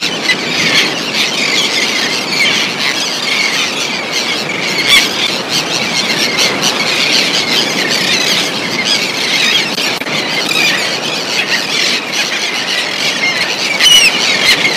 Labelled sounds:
Cabot's Tern (Thalasseus acuflavidus)
- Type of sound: alarm call, call
- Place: Curlew Island, Breton Sound NWR, Plaquemines Parish, United States
- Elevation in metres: 0
- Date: 2015-07-10 15:00